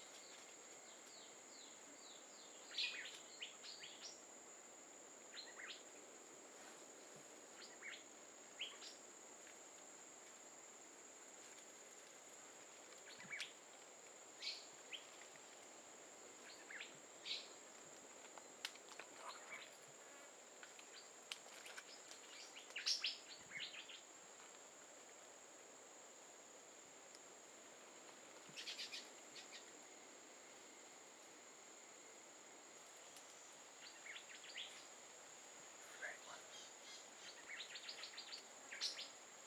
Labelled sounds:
Melanesian Whistler (Pachycephala chlorura)
- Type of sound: song